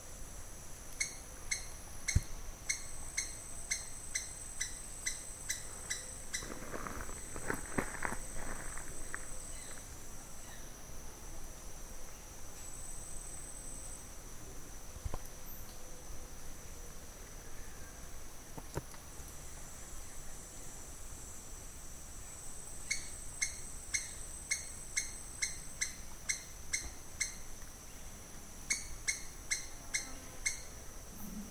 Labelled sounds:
Helmeted Pygmy Tyrant (Lophotriccus galeatus)
- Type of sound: song
- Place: Estrada do Portão, Parque Nacional do Viruá, Caracaraí, Roraima, Brazil
- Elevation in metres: 90
- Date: 2015-07-14 10:30